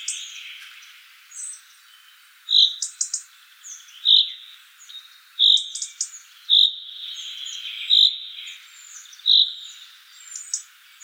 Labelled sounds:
Spotted Flycatcher (Muscicapa striata)